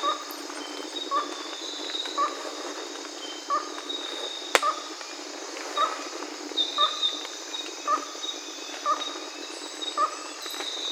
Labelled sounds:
Cryptic Forest Falcon (Micrastur mintoni)
- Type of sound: call